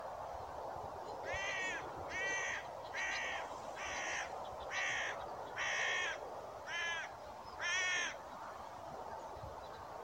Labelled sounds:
Hooded Crow (Corvus cornix)
- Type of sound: call, flight call
- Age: adult
- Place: Kupina, Velika Kopanica, Općina Oprisavci, Brod-Posavina County, Croatia
- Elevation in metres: 80
- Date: 2021-10-09 09:00
- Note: flying over